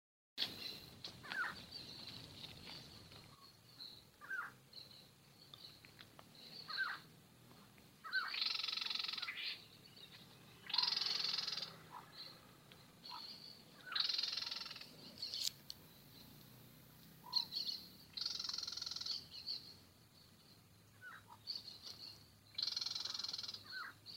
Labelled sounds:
Black-backed Antshrike (Thamnophilus melanonotus)
- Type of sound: song
- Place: Minca, Santa Marta Mountains, Magdalena, Colombia
- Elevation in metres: 750
- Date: 2016-04-03 10:00